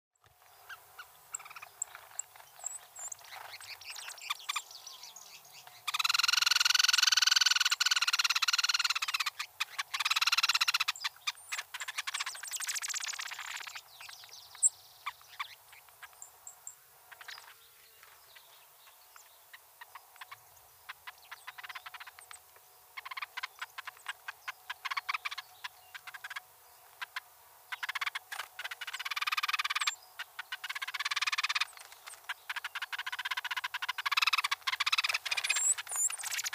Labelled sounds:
Rufous-crowned Sparrow (Aimophila ruficeps)
- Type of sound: call
- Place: Sheephead Mt Rd by I-8 rest area, N of Buckman Springs Rd, Cleveland National Forest, San Diego Co, California, United States
- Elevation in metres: 1400
- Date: 2013-04-26 08:55
- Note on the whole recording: pair making a variety of calls